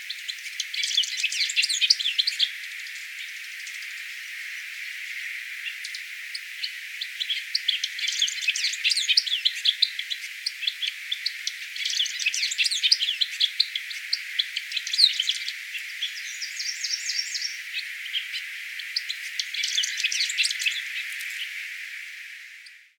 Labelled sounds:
Elegant Euphonia (Chlorophonia elegantissima)
- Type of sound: song